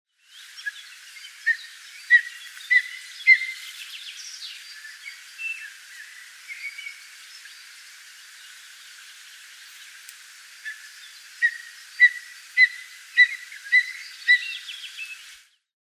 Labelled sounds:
Lesser Spotted Eagle (Clanga pomarina)
- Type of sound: begging call
- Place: Gmina Fredropol (near Kalwaria Pacławska), przemyski, Województwo podkarpackie, Poland
- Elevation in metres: 340
- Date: 2017-05-04 13:00